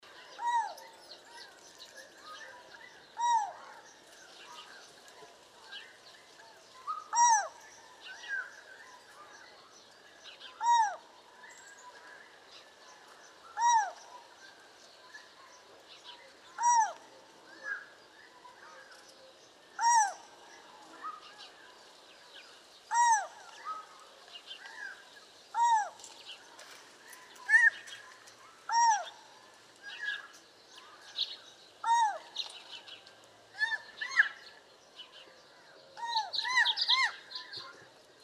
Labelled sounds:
Sinaloa Crow (Corvus sinaloae)
- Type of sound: call
- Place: Alamos, Sonora, Mexico
- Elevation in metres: 300
- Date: 2018-05-14 11:52